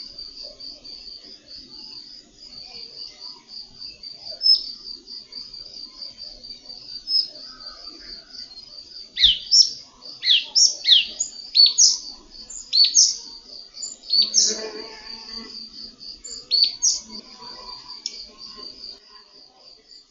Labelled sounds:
Collared Flycatcher (Ficedula albicollis)